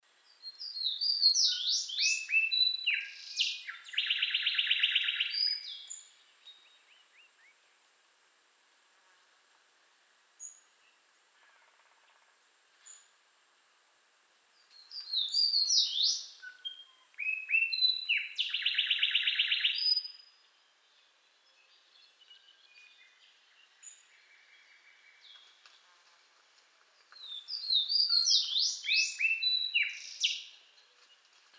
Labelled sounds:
Fan-tailed Warbler (Basileuterus lachrymosus)
- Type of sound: song
- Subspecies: tephrus
- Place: Rancho Santa Barbara, Sonora, Mexico
- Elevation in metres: 1100
- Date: 2018-05-12 07:08
- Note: Arroyo Santa Barbara